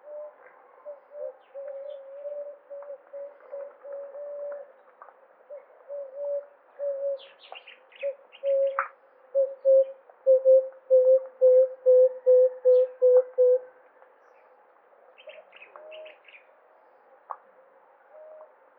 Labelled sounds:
Black-billed Wood Dove (Turtur abyssinicus)
- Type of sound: song